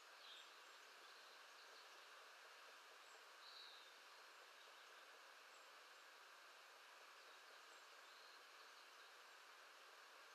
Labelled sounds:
Eared Quetzal (Euptilotis neoxenus)